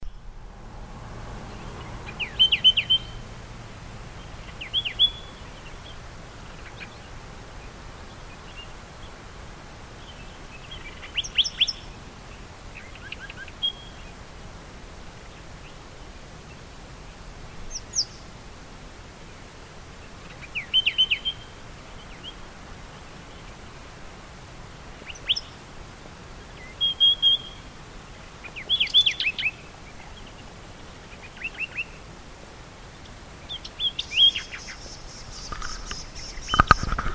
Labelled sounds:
Layard's Warbler (Curruca layardi)
- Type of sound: song
- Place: Graaff-Reinet, Western District, Eastern Cape, South Africa
- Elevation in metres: 1100
- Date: 2014-04-20 16:00